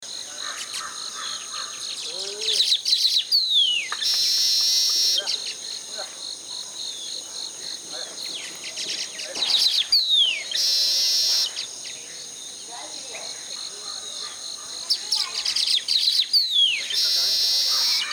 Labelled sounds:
Baya Weaver (Ploceus philippinus)
- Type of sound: call
- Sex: female, male
- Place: Dehradun, Dehradun, Uttarakhand, India
- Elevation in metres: 600
- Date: 2014-09-08 07:00